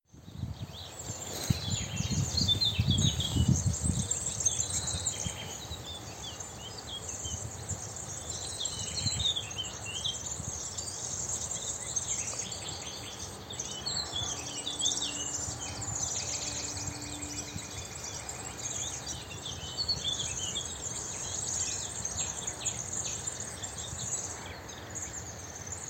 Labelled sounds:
Eurasian Blackcap (Sylvia atricapilla)
- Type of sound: song
- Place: Cuenca Alta del Manzanares (near Soto del Real), Madrid, Comunidad de Madrid, Spain
- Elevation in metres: 900
- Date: 2020-05-07 9:20